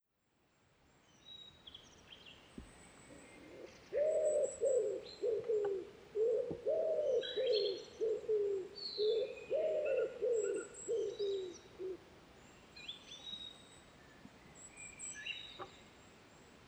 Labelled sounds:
Common Wood Pigeon (Columba palumbus)
- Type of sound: song
- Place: Koitjärve, Kuusalu Parish, Harju maakond, Estonia
- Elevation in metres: 90
- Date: 2021-04-13 18:30
- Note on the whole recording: HPF LPF NR